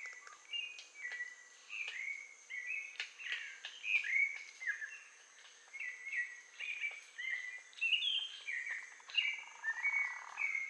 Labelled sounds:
Hauxwell's Thrush (Turdus hauxwelli)